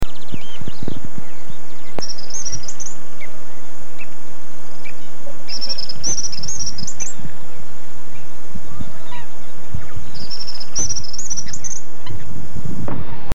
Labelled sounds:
Tropical Kingbird (Tyrannus melancholicus)
- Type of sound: song
- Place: Reserva Ecológica de Guapiaçu, RJ, Brazil
- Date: 2007-05-07 11:30